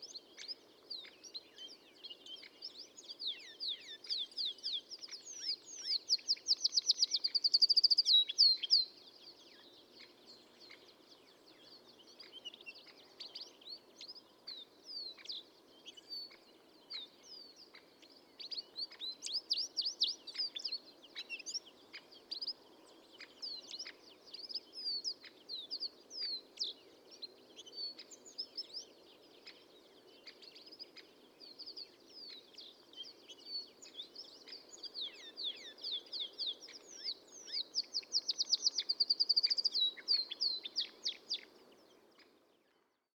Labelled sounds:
Atlantic Canary (Serinus canaria)
- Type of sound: song